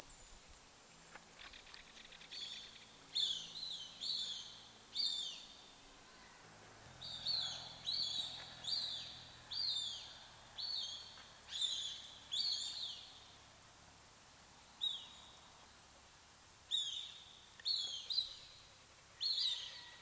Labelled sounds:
Cooper's Hawk (Accipiter cooperii)
- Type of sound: call
- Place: Port Hadlock-Irondale, Jefferson County, Washington, United States
- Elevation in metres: 0
- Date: 2020-07-30 16:24
- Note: habitat: river with steep hillsides on either side covered in fir, cedar and madrone trees. birds in upper canopy hoping between branches, was able to make them out flying between branches but did not get a great view of them